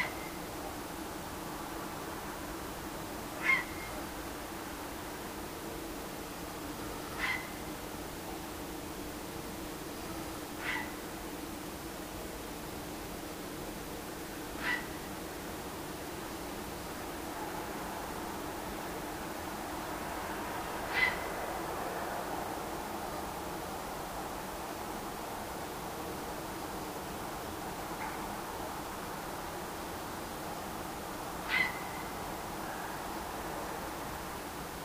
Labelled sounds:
Grey Heron (Ardea cinerea)
- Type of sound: nocturnal flight call